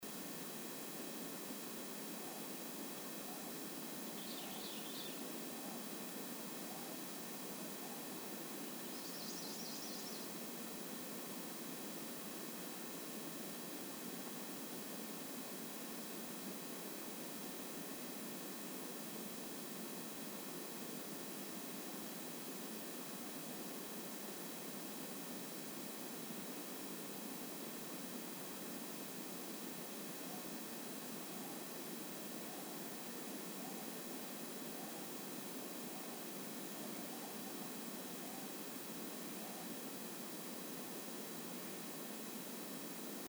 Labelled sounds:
Sultan's Cuckoo-Dove (Macropygia doreya)
- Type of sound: song
- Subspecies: albiceps
- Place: Bacan, nr Mount Sibela Peak, North Maluku, Indonesia
- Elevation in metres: 1630
- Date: 2014-09-14 06:35